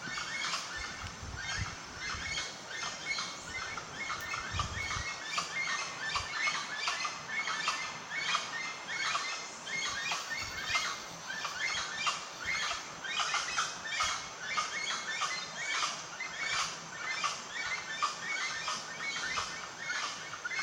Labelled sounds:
Grey-headed Chachalaca (Ortalis cinereiceps)
- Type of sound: alarm call